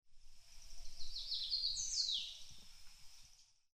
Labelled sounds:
Mangrove Warbler (Setophaga petechia)
- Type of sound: song
- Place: Usulután, El Salvador
- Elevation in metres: 0
- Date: 2016-07-09 14:30